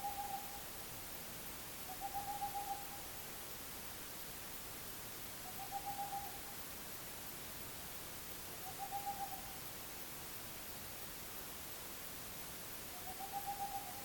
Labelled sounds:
Boreal Owl (Aegolius funereus)